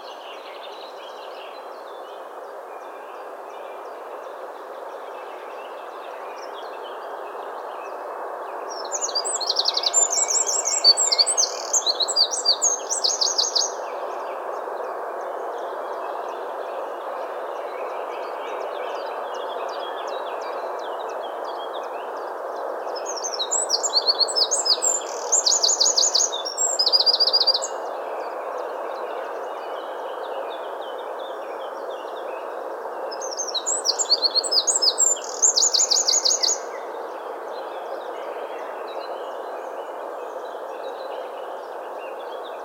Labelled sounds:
Eurasian Wren (Troglodytes troglodytes)
- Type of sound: song